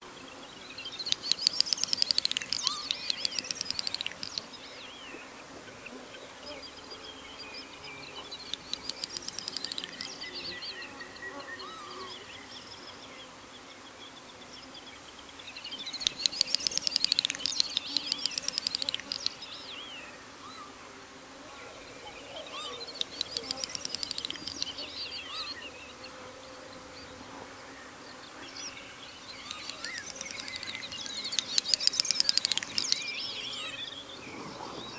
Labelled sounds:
Great Snipe (Gallinago media)
- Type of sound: song
- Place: Tohmajärvi, Keski-Karjala, North Karelia, Finland
- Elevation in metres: 140
- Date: 2012-06-16 06:30